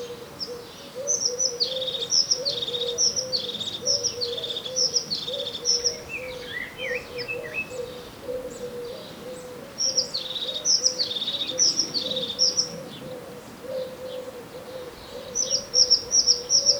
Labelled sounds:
European Crested Tit (Lophophanes cristatus)
- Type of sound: song